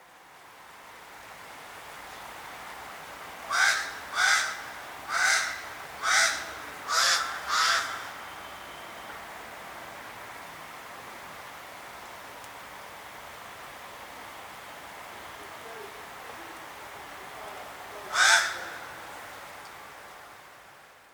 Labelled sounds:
Pied Crow (Corvus albus)
- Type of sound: call
- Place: Mermoz, Dakar, Senegal
- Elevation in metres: 5
- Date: 2014-05-13 18:30